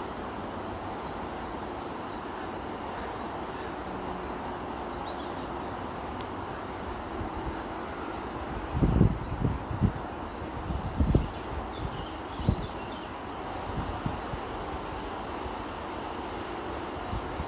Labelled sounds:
Common Grasshopper Warbler (Locustella naevia)
- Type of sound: song